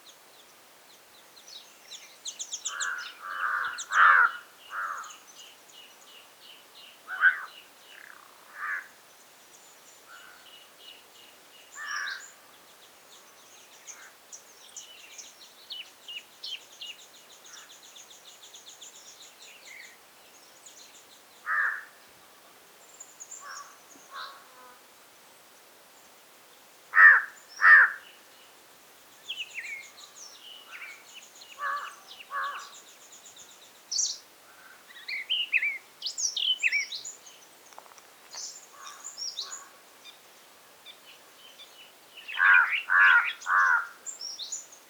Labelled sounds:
Indian Jungle Crow (Corvus culminatus)
- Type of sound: call